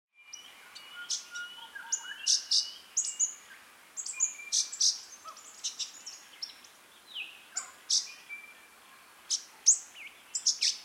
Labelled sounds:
Brown Thornbill (Acanthiza pusilla)
- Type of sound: call
- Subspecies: pusilla
- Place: Goldie, Macedon Ranges Shire, Victoria, Australia
- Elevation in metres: 550
- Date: 2020-10-12 09:30